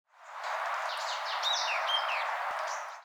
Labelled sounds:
Brown Parisoma (Curruca lugens)
- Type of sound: song
- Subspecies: jacksoni
- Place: Wildebeast Camp, Nairobi, Kenya
- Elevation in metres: 1800
- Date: 2018-11-01 08:00